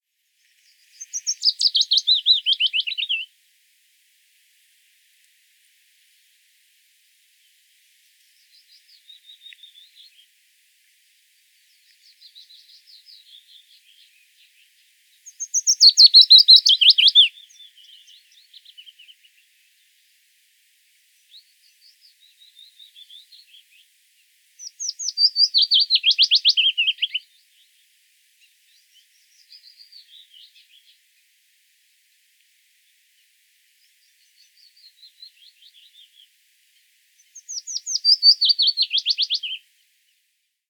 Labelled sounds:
Willow Warbler (Phylloscopus trochilus)
- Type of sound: song
- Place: Fieler Moor, Dithmarschen, Schleswig-Holstein, Germany
- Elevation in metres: 2
- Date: 2012-04-18